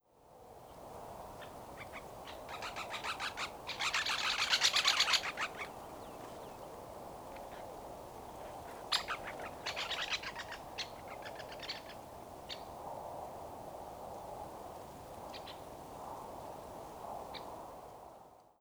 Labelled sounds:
Great Spotted Woodpecker (Dendrocopos major)
- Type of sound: call, Territorial calls, agression calls
- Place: Tierra de La Bañeza (near Toralino), León, Castilla y León, Spain
- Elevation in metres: 800
- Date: 2023-04-05 18:00